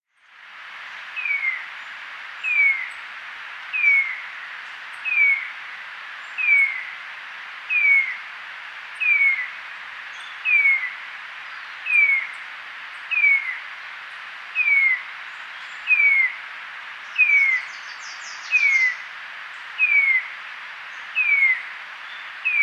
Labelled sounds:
Slaty-capped Shrike-Vireo (Vireolanius leucotis)
- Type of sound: song
- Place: Pozuzo area, Pasco, Peru
- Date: 2008-08-04 10:30
- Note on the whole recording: ID certainty 100%. (Archiv. tape 537 side A track 56 seq. A)